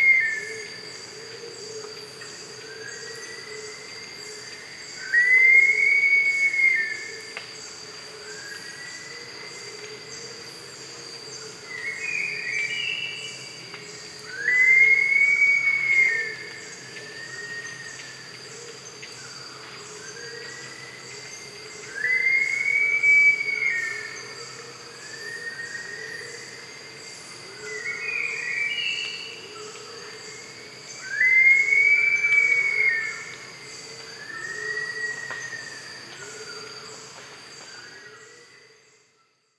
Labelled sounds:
Green-backed Kingfisher (Actenoides monachus)
- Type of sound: song